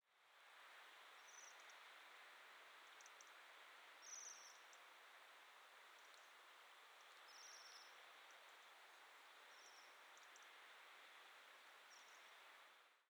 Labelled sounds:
Bohemian Waxwing (Bombycilla garrulus)
- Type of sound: flight call
- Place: Kabeltromlebakken, Grenen, Skagen, Fredrikshavn Kommune, Denmark
- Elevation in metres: 0
- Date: 2020-10-30 10:06
- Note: Recorded with Olympus LS-P4 and Primo EM-172 microphones Filters used : High-pass filter 2000 Hz -12dB, Fade in, Fade out